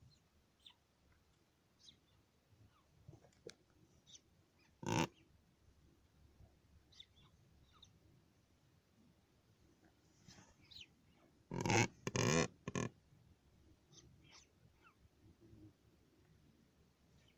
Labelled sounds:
European Shag (Gulosus aristotelis)
- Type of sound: alarm call
- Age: adult, juvenile
- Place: Arrondissement de Châteaulin (near Camaret-sur-Mer), Finistere, Brittany, France
- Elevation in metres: 10
- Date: 2022-05-09 14:26
- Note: Recording made during the scientific monitoring of the breeding colony